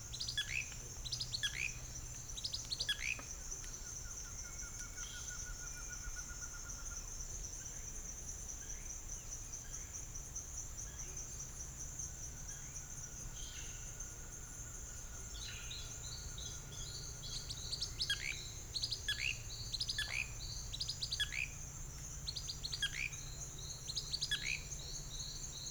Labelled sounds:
Blue-crowned Manakin (Lepidothrix coronata)
- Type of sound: song